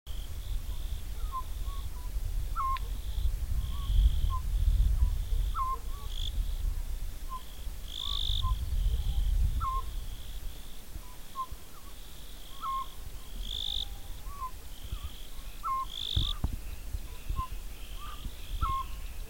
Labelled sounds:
Cyprus Scops Owl (Otus cyprius)
- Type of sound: song
- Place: Neo Chorio, Cyprus
- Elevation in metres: 240
- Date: 2018-04-04 20:30